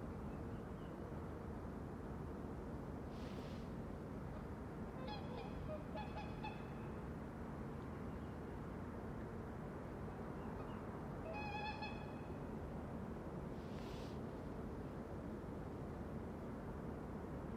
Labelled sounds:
Whooper Swan (Cygnus cygnus)
- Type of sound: song